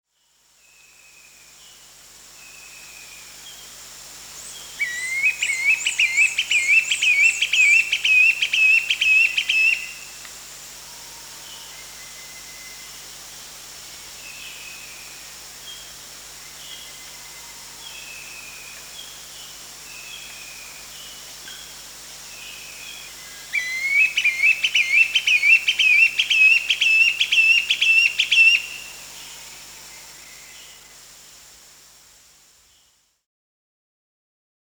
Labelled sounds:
Dusky Broadbill (Corydon sumatranus)
- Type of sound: song
- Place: Malua Forest Reserve, Sabah, Borneo, Malaysia
- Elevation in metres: 240